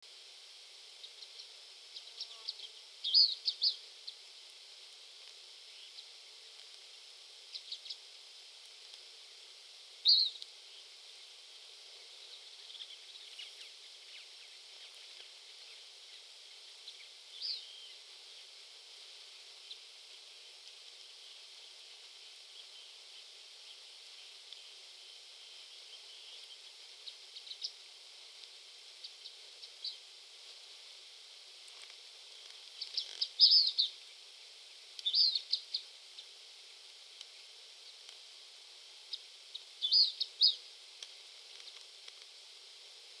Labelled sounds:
Southern Scrub Flycatcher (Sublegatus modestus)
- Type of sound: song
- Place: Pompéu, Minas Gerais, Brazil
- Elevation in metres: 700
- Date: 2022-05-08 09:30